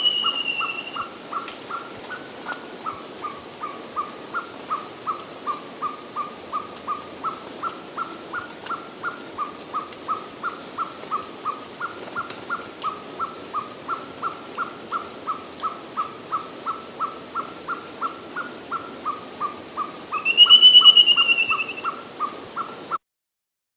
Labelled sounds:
Slaty-crowned Antpitta (Grallaricula nana)